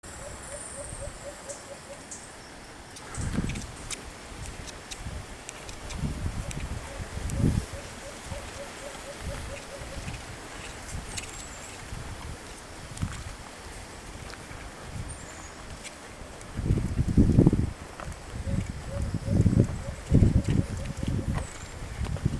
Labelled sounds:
White-eared Brown Dove (Phapitreron leucotis)
- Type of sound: song
- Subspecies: leucotis
- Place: Puerto Galera, Oriental Mindoro, MIMAROPA, Philippines
- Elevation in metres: 340
- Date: 2016-10-25 07:00